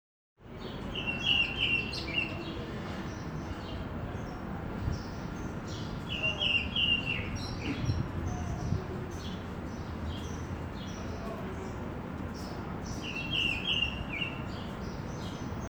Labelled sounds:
Karoo Thrush (Turdus smithi)
- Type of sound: song
- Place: Tshwane (near Pretoria), Pretoria, Gauteng, South Africa
- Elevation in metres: 1400
- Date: 2018-10-04 07:00